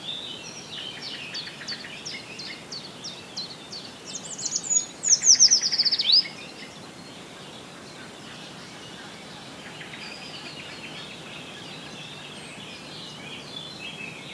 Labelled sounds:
Eurasian Treecreeper (Certhia familiaris)
- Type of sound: song